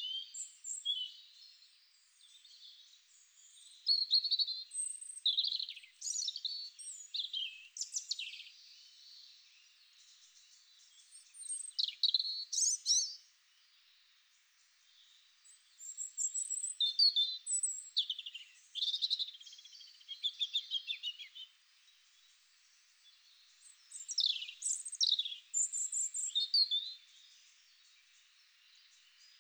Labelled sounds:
European Robin (Erithacus rubecula)